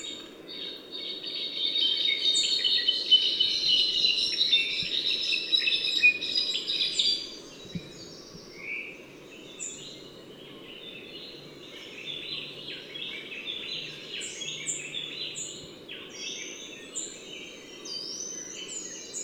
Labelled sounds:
Brown-backed Solitaire (Myadestes occidentalis)
- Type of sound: song